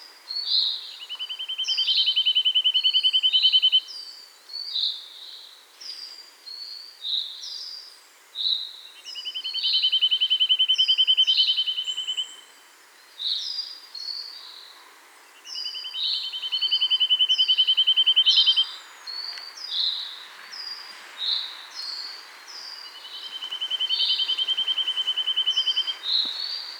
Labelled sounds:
Corsican Nuthatch (Sitta whiteheadi)
- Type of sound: song
- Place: Quenza, Corse-du-Sud, Corse, France
- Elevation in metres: 1200
- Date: 2019-04-06 07:00